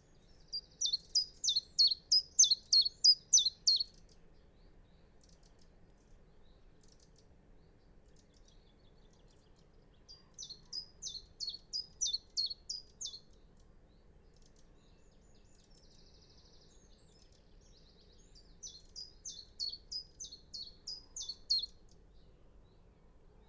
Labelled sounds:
Common Chiffchaff (Phylloscopus collybita)
- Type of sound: song